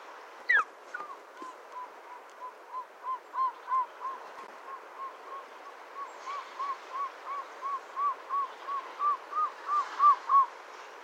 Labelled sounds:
Golden Eagle (Aquila chrysaetos)
- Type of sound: call
- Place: Kvaløya, Tromsø, Norway
- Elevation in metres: 440
- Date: 2017-03-19 09:30
- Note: Zoom H5 Telinga Pro-X stereo parabolic handheld